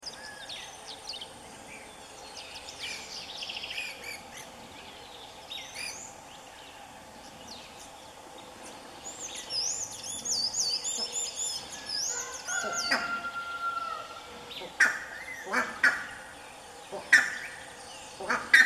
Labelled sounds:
Buff-necked Ibis (Theristicus caudatus)
- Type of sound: call
- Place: Tacuarembo, Uruguay
- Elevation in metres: 130
- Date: 2014-11-21 07:00